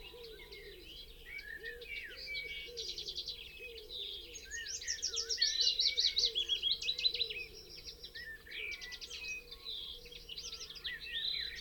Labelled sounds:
Willow Warbler (Phylloscopus trochilus)
- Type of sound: song